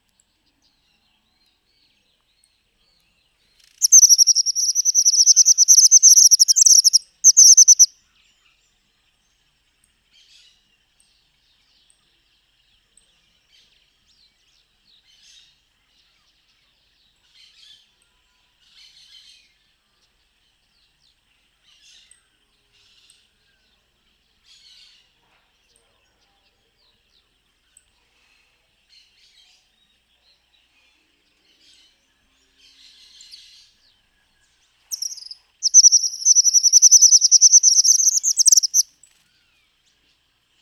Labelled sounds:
White-throated Kingbird (Tyrannus albogularis)
- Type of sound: call